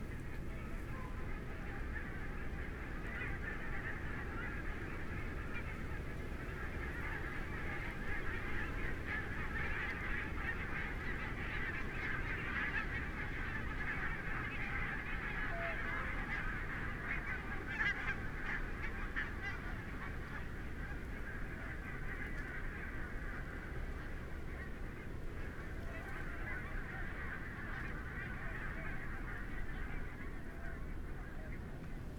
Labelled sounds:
Barnacle Goose (Branta leucopsis)
- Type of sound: call, flight call
- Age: adult
- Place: Caerlaverock WWT, Dumfriesshire, Scotland, United Kingdom
- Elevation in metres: 10
- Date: 2022-01-29 17:36
- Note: Barnacle geese call ... dpa 4060s in parabolic to MixPre3 ... not edited ... background noise ... birds heading for roost